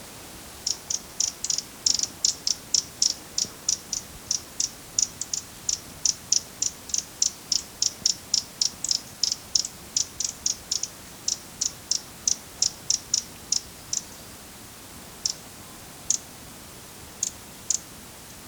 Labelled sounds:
Yellow-bellied Bush Warbler (Horornis acanthizoides)
- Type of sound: call
- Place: Alishan National Forest Recreation Area, Chiayi County, Taiwan Province, Taiwan
- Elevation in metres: 2300
- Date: 1983-04-12 09:30
- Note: Two birds close to ground, in conifer forest with dense stands of dwarf bamboo at 2300m